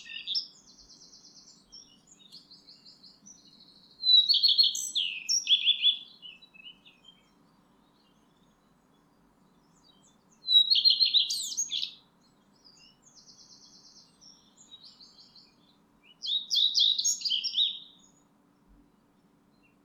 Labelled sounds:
Common Redstart (Phoenicurus phoenicurus)
- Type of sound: song